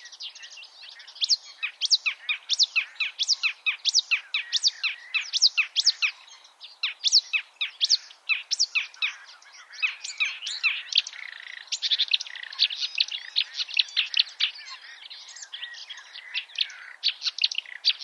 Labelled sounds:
Marsh Warbler (Acrocephalus palustris)
- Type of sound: song